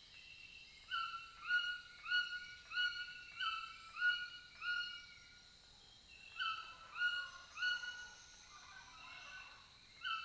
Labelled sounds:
White-throated Toucan (Ramphastos tucanus)
- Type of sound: song